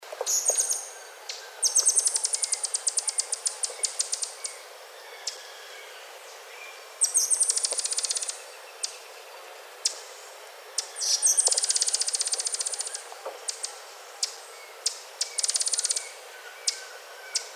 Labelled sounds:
Crimson Topaz (Topaza pella)
- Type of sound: call
- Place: Pousada Rio Azul, PA, Brazil
- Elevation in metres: 220
- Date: 2007-07-31 07:30
- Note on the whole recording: at least 3 birds present at the river's edge; males defending flowering trees, and also hawking insects over the water